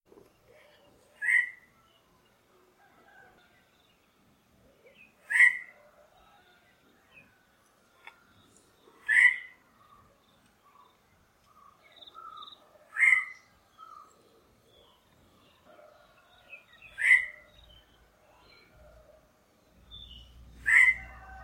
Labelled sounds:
Black-hooded Oriole (Oriolus xanthornus)
- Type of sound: call
- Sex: male
- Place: Manipal, India
- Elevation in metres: 100
- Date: 2015-01-12 07:30